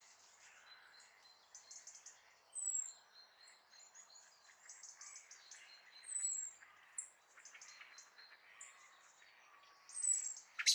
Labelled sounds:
Common Blackbird (Turdus merula)
- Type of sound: alarm call
- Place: Hensies, Hainaut, Région wallonne, Belgium
- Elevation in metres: 20
- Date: 2015-10-23 08:00